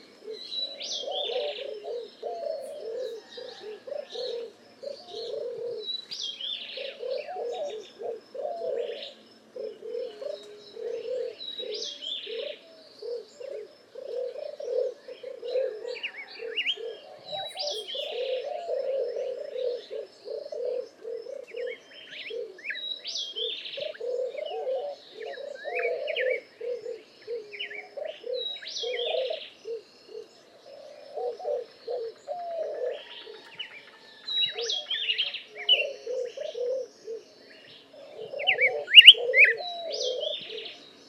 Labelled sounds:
Russet-crowned Motmot (Momotus mexicanus)